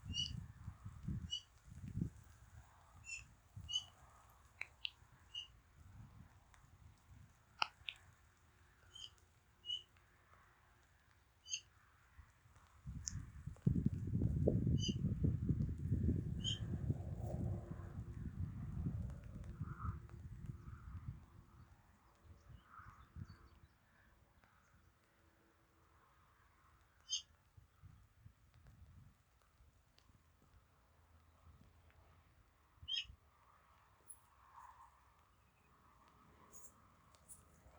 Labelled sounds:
Eurasian Magpie (Pica pica)
- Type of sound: call